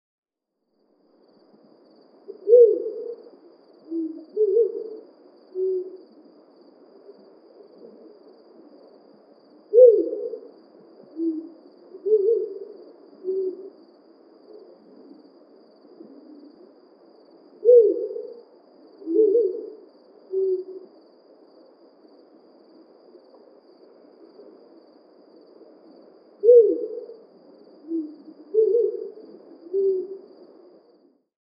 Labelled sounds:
Greyish Eagle-Owl (Bubo cinerascens)
- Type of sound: song
- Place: Simbo resort, Lake Langano, Ethiopia
- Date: 2015-12-08 5:30